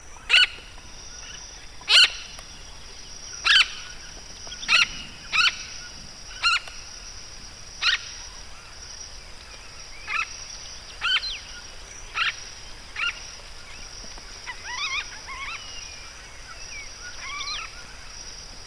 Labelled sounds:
Red-bellied Macaw (Orthopsittaca manilatus)
- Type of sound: call
- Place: Gran Sabana southern side, Bolivar, Venezuela
- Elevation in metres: 800
- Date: 2002-07-28 07:00
- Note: ID certainty 90%. (Archiv. tape 155 side A track 16 seq. A)